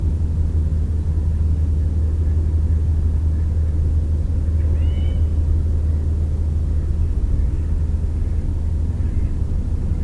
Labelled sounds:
Ringed Teal (Callonetta leucophrys)
- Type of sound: call
- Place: 's-Gravenzande, Westland, Zuid-Holland, Netherlands
- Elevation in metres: 0
- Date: 2021-06-14 08:28